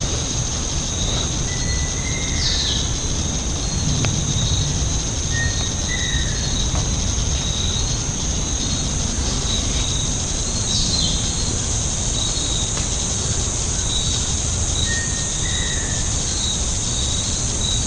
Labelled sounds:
Black-faced Antthrush (Formicarius analis)
- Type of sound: song
- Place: Hacienda Guáquira, San Felipe, Yaracuy, Venezuela
- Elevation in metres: 300
- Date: 2015-08-10 12:00